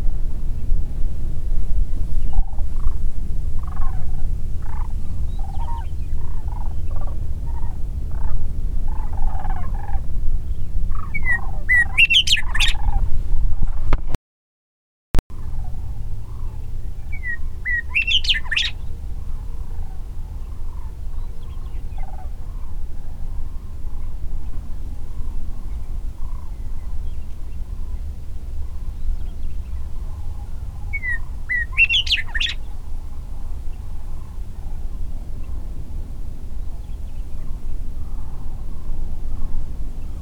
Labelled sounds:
Western Meadowlark (Sturnella neglecta)
- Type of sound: song